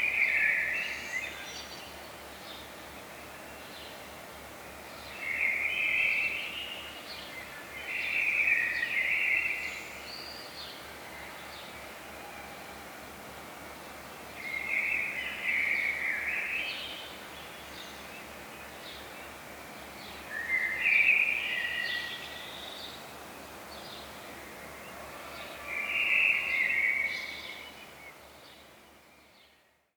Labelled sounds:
Common Blackbird (Turdus merula)
- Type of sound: song